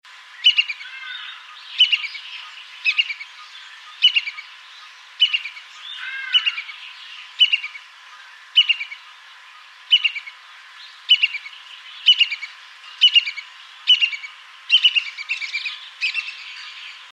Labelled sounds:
Brown-hooded Kingfisher (Halcyon albiventris)
- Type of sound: song
- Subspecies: albiventris
- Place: Bathurst, South Africa
- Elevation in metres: 200
- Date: 2010-08-27 10:44